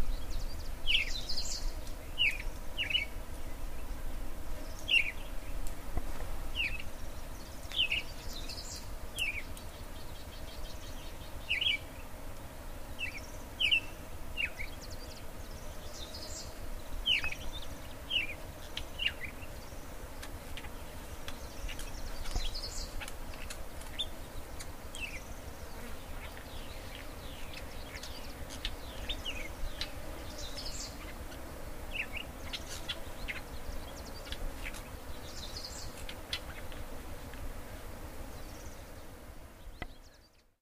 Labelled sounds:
Blackstart (Oenanthe melanura)
- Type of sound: song